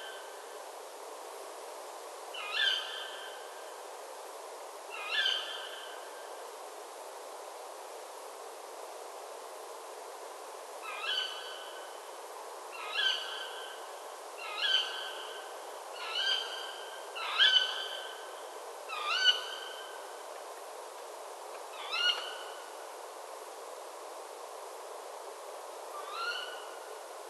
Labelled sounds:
Tawny Owl (Strix aluco)
- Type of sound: call